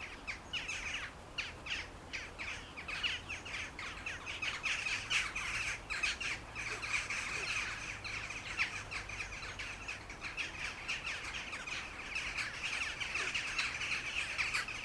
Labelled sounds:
Western Jackdaw (Coloeus monedula)
- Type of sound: call